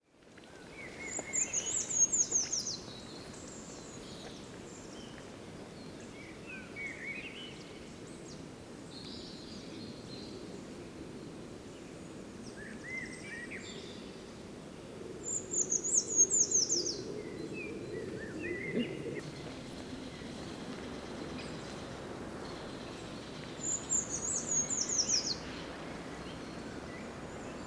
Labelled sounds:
Eurasian Treecreeper (Certhia familiaris)
- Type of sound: song
- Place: Naturpark Stromberg-Heuchelberg, Baden-Württemberg, Germany
- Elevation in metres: 320
- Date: 2019-03-08 16:23
- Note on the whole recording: Song made of 2 phrases without a final V-shaped element. Foraging in mixed forest (mainly deciduous). Cut out some handling noise. High-pass filter 400 Hz 6 dB